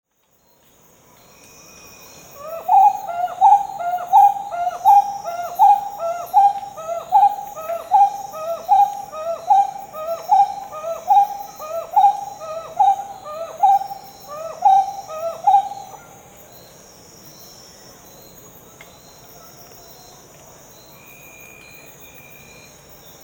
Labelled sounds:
Marbled Wood Quail (Odontophorus gujanensis)
- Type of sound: canto
- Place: Núcleo da VALE - Carajás, Parauapebas-PA, Pará, Brazil
- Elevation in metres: 670
- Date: 2017-05-12 18:25
- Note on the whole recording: habitat:Amazônia - Centro Xingu; recorder:Sony PCM-M10; microphone:Não; volume setting:8.; weather:Ensolarado